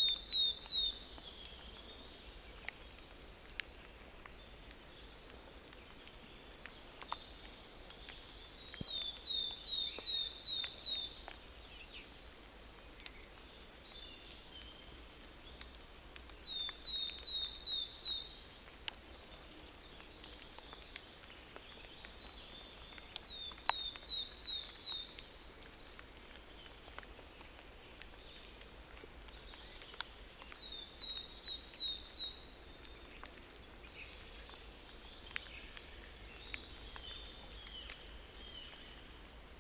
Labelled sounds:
Willow Tit (Poecile montanus)
- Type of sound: song